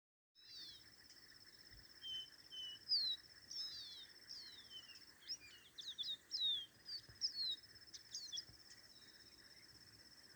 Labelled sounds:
Dark-throated Seedeater (Sporophila ruficollis)
- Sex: male
- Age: adult
- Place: Esperanza, Departamento Las Colonias, Santa Fe, Argentina
- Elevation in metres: 40
- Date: 2020-12-16 18:30